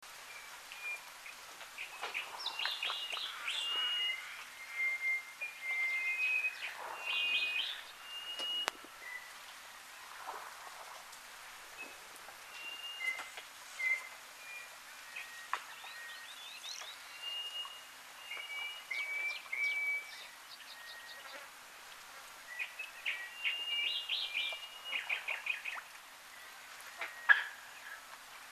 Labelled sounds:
Little Grassbird (Poodytes gramineus)
- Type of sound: song
- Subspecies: goulburni
- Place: Deniliquin, NSW, Australia
- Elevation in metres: 95
- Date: 2009-11-02
- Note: The Grassbird is giving the piping notes